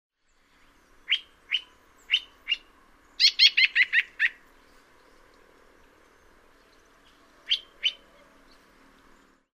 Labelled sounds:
Baumann's Olive Greenbul (Phyllastrephus baumanni)